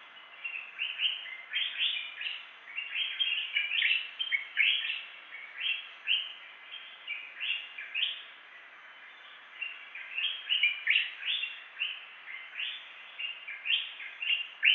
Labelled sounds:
Common Bulbul (Pycnonotus barbatus)
- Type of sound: song